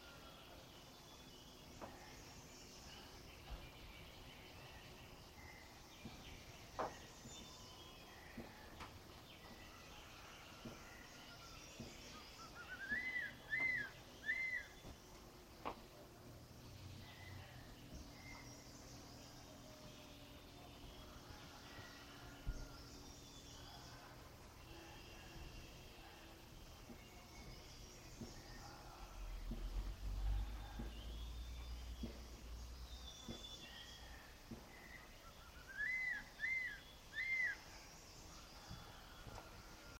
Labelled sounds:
Crested Serpent Eagle (Spilornis cheela)
- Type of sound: call